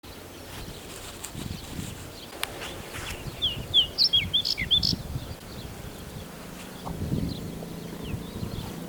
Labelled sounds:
Pied Bush Chat (Saxicola caprata)
- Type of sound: song
- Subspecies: rossorum
- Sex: male
- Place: Alat District, Bukhara Province, Uzbekistan
- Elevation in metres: 190
- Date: 2014-05-09 18:00